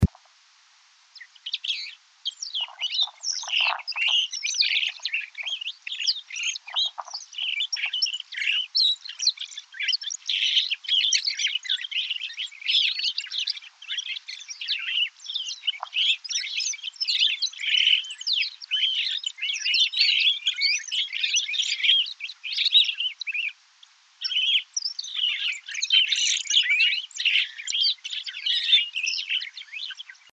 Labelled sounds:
Yellow-rumped Marshbird (Pseudoleistes guirahuro)
- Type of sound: song
- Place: Auriflama, Brazil
- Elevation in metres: 000
- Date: 2007-04-13 10:00